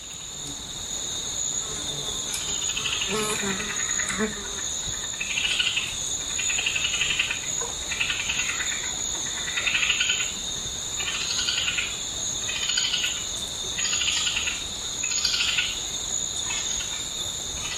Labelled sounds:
Little Greenbul (Eurillas virens)
- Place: Bakoumba, Lekoko, Haut-Ogooue, Gabon
- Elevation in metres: 600
- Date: 2021-06-18 09:47
- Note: In mid age secondary forest